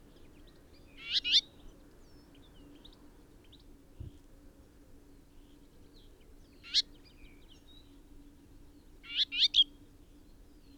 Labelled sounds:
Common Whitethroat (Curruca communis)